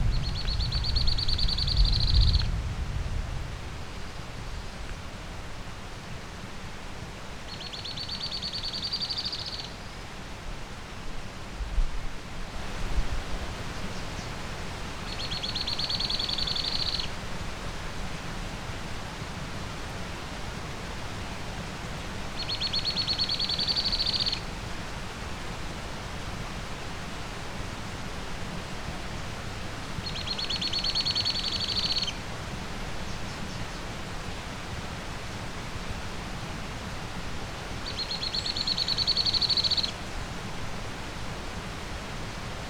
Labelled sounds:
Puna Thistletail (Asthenes helleri)
- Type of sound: song
- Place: Bolivia Muñamachay, La Paz, BO, Bolivia
- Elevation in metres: 3450
- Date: 2006-10-02 06:43